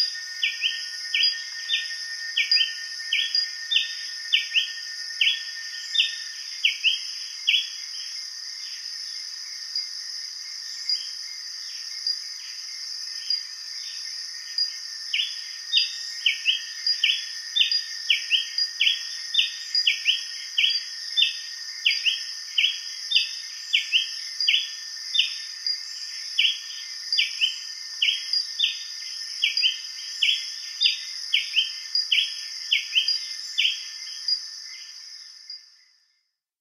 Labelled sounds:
Ruby-crowned Tanager (Tachyphonus coronatus)
- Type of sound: song